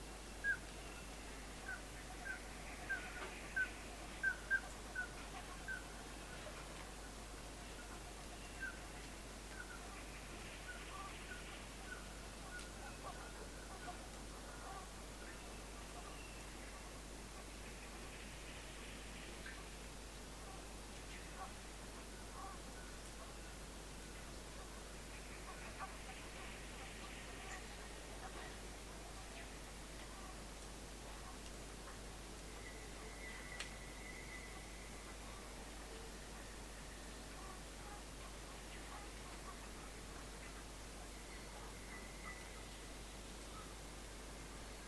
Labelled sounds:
Brant Goose (Branta bernicla)
- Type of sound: nocturnal flight call
- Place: Põlde (near Kaasiku), Saue Parish, Harju maakond, Estonia
- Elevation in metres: 40
- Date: 2021-05-21 01:00
- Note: is here Brant geese migrating or possible Velvet scooter?